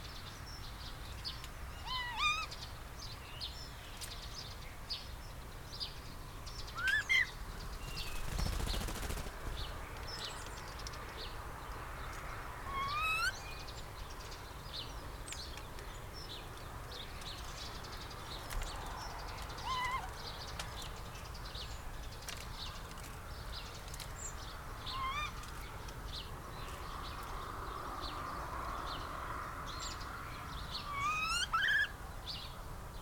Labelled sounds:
Common Starling (Sturnus vulgaris)
- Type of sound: call
- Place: Ryedale District (near Helperthorpe), North Yorkshire, England, United Kingdom
- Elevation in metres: 80
- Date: 2016-12-29 08:12
- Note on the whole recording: Starling calls ... whistles ... rattles etc ... not filtered ... single open lavalier mic clipped to bush so recorded in mono ... background noise ... time edited